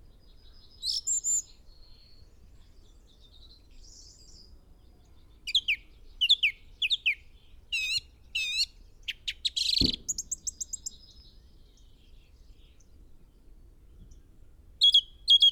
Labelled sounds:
Song Thrush (Turdus philomelos)
- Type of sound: song